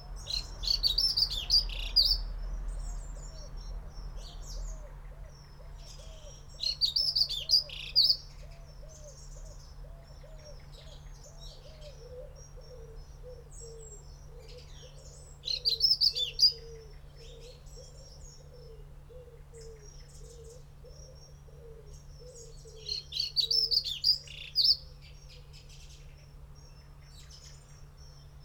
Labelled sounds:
Dunnock (Prunella modularis)